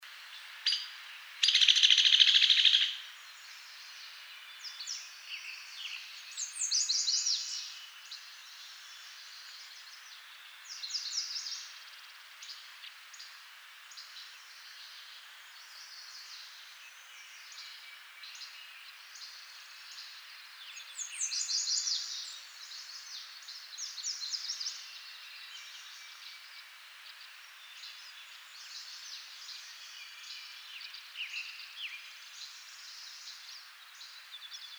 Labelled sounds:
Hairy Woodpecker (Leuconotopicus villosus)
- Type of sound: call
- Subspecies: septentrionalis
- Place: Beatton Provincial Park, British Columbia, Canada
- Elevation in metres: 700
- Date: 2014-06-18 06:18